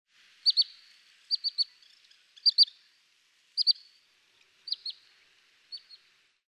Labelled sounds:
Wood Sandpiper (Tringa glareola)
- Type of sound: call
- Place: Bilen Lodge area, Ethiopia
- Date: 2015-12-06 15:00